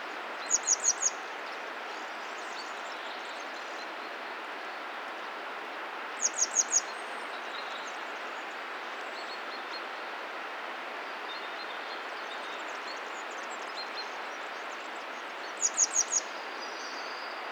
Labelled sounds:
Grey Wagtail (Motacilla cinerea)
- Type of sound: song